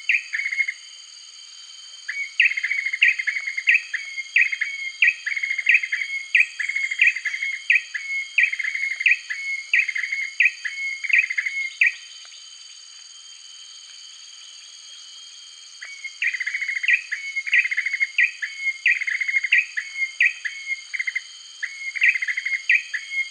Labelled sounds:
Rufous-tailed Tailorbird (Orthotomus sericeus)
- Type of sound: song